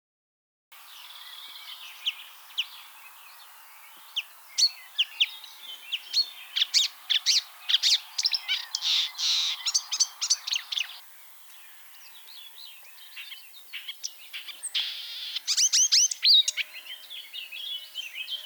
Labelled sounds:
Marsh Warbler (Acrocephalus palustris)
- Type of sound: dawn song, imitation, song
- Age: adult
- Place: flowering field, Hagenheim/Hofstetten, Landsbergam Lech, Upper Bavaria, Bavaria, Germany
- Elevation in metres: 700
- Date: 2022-05-29 5:37
- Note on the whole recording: arrived at the end of May in a big a tleast 3 years old flowering field, sings intensively, often to see on a long stem from previous year